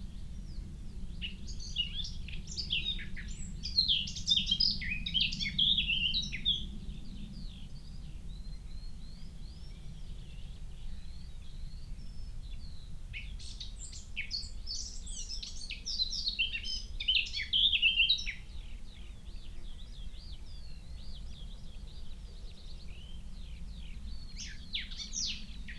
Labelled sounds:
Eurasian Blackcap (Sylvia atricapilla)
- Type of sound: song